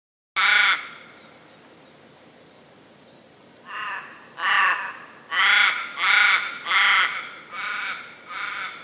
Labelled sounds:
Forest Raven (Corvus tasmanicus)
- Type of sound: call
- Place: Cape Otway, Colac Otway Shire, Victoria, Australia
- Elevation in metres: 220
- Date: 2022-03-10 11:28